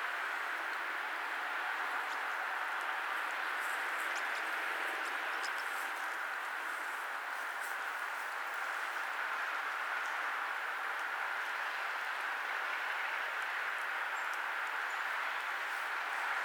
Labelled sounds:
Red Crossbill (Loxia curvirostra)
- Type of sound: call